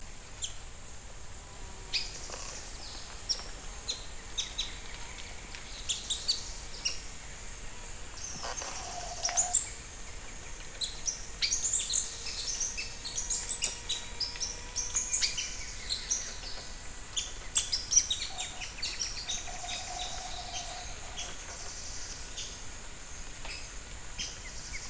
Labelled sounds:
Opal-rumped Tanager (Tangara velia)
- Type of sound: call
- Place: km 88 area, Bolivar, Venezuela
- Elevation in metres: 100
- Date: 2002-07-25 09:00
- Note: ID certainty 100%. (Archiv. tape 152 side B track 27 seq. A)